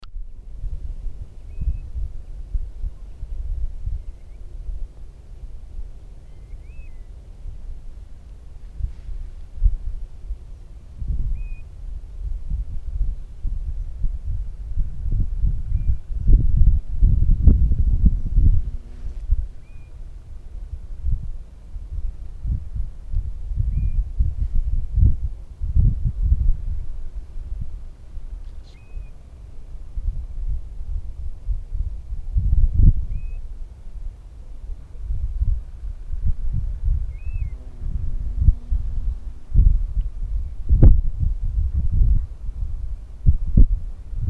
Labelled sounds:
European Golden Plover (Pluvialis apricaria)
- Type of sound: call
- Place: Cabo Peñas (near Viodo), Asturias, Principado de Asturias, Spain
- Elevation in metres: 100
- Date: 2016-11-30 12:30